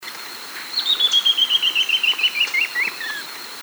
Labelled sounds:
Lesser Woodcreeper (Xiphorhynchus fuscus)
- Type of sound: song
- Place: Chapada Diamantina. Bonito, Brazil
- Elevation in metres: 1000
- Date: 1999-05-06 06:20